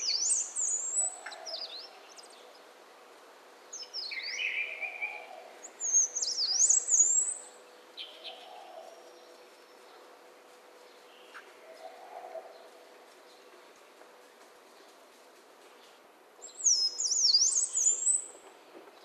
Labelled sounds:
Yellow-browed Warbler (Phylloscopus inornatus)